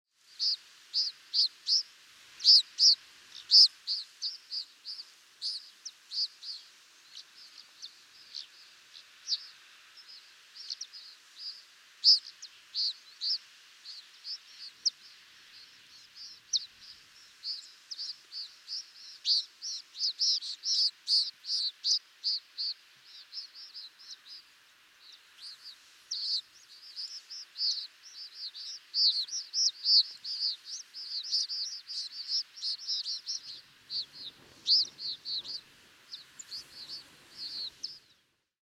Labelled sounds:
Blue-and-white Swallow (Pygochelidon cyanoleuca)
- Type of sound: call
- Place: El Condor, Pampa de Achala, Córdoba, Argentina
- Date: 2013-10-26 08:00